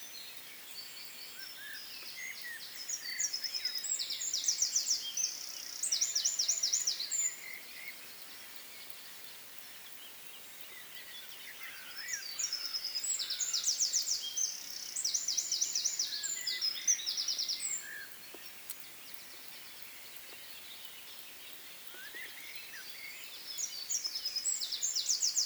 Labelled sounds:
Eurasian Wren (Troglodytes troglodytes)
- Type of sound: song